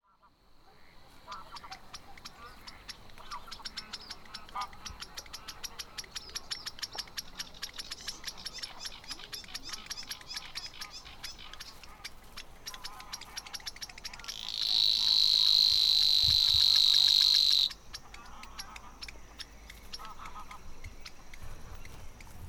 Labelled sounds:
Savi's Warbler (Locustella luscinioides)
- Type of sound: call, song
- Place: Neuendorfer See/Alt Schadow, Brandenburg, Germany
- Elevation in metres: 40
- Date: 2023-04-09 20:55